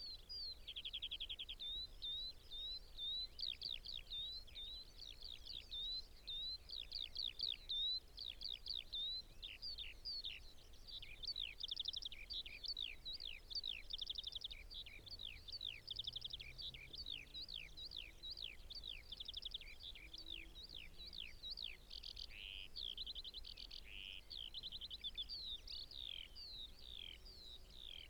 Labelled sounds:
Eurasian Skylark (Alauda arvensis)
- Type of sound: song